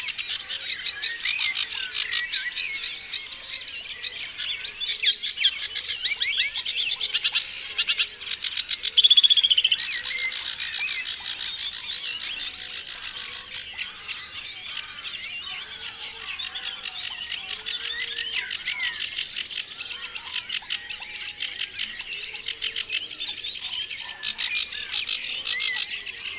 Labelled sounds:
Sedge Warbler (Acrocephalus schoenobaenus)